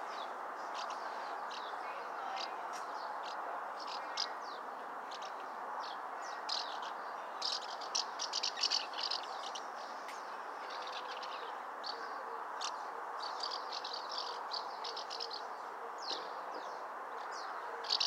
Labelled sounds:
Common House Martin (Delichon urbicum)
- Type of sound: flight call